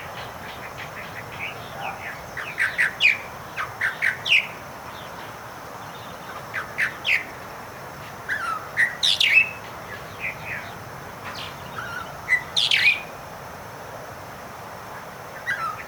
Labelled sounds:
Long-tailed Mockingbird (Mimus longicaudatus)
- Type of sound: song